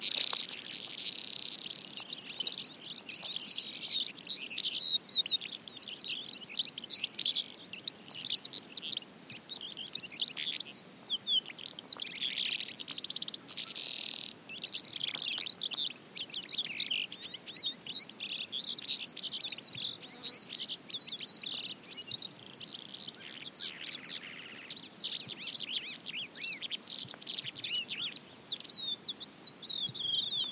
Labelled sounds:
Calandra Lark (Melanocorypha calandra)
- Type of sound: song
- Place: Castro Verde, Castro Verde, Beja, Portugal
- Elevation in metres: 170
- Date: 2016-03-11 12:00